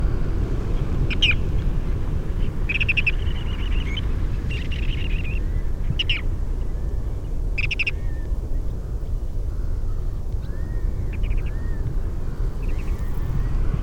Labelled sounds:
Ruddy Turnstone (Arenaria interpres)
- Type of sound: flight call
- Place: Ireland (near Tacumshane), Wexford, County Wexford, Ireland
- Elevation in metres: 0
- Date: 2021-09-14 17:00